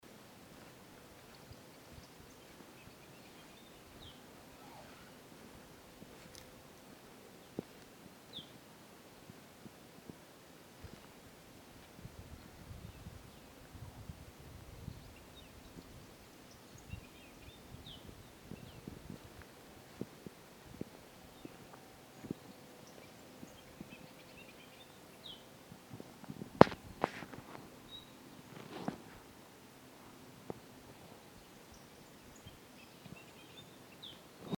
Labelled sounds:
Elegant Euphonia (Chlorophonia elegantissima)
- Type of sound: song
- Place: Cerro Pata de Gallo, San Ramón, Provincia de Alajuela, Costa Rica
- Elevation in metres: 1500
- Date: 2020-06-17 09:30